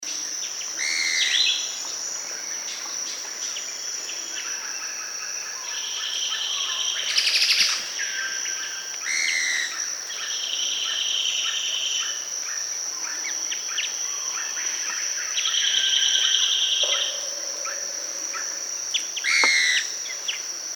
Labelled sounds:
Double-banded Pygmy Tyrant (Lophotriccus vitiosus)
- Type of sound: song
- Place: Presidente Figueiredo. Caverna Maruaga, Brazil
- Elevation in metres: 160
- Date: 2004-08-01 06:46